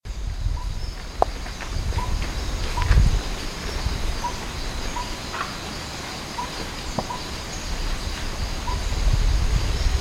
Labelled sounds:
Malabar Barbet (Psilopogon malabaricus)
- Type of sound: call
- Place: Durga Reserve Forest, India
- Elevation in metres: 200
- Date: 2012-10-07 15:30